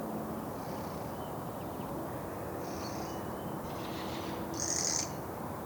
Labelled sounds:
Mistle Thrush (Turdus viscivorus)
- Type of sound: flight call
- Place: Arnhem, Arnhem, Gelderland, Netherlands
- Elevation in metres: 10
- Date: 2015-10-31 07:17